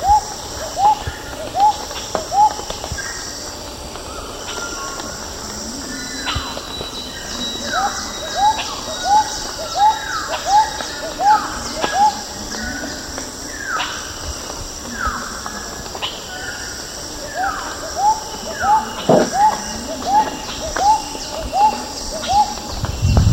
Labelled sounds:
Amboyna Cuckoo-Dove (Macropygia amboinensis)
- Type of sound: song